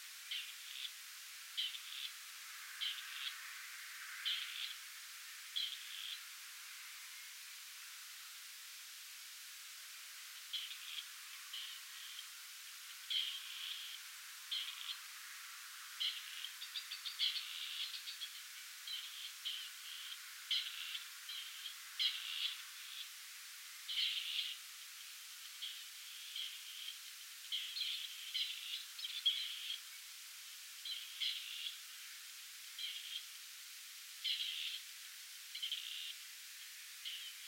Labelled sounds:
Grey Partridge (Perdix perdix)